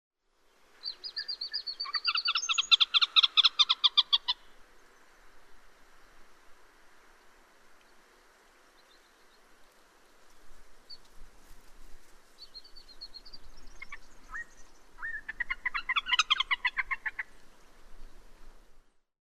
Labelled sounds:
Australian Crake (Porzana fluminea)
- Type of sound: call
- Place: Western Treatment Plant, Victoria, Australia
- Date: 2023-10-12 14:00